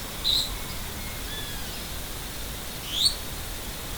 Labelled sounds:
Yellow-olive Flatbill (Tolmomyias sulphurescens)
- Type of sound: song
- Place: Parque Estadual da Serra Furada, Orleans, Santa Catarina, Brazil
- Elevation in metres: 420
- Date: 2015-06-06 07:30